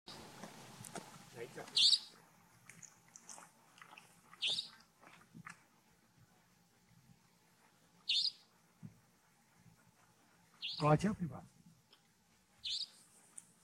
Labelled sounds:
Savanna Nightjar (Caprimulgus affinis)
- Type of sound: call
- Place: Hills around Jawai dam reservoir, Sena Village, Pali, Rajasthan, India
- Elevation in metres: 320
- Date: 2018-03-16 21:12
- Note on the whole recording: We saw more than three Savanna Nightjar flying and calling around hills situated at the bank of Jawai dam reservoir at late evening